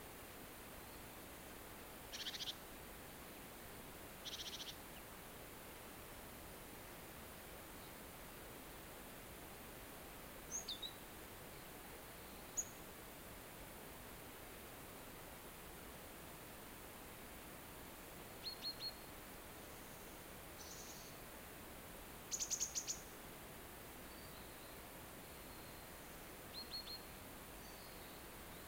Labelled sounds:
Great Tit (Parus major)
- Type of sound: call
- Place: Dubrava, Brescki rajon, Brest Region, Belarus
- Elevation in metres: 160
- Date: 2021-09-26 07:19
- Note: I guess it's a Great Tit but may be there is someone else?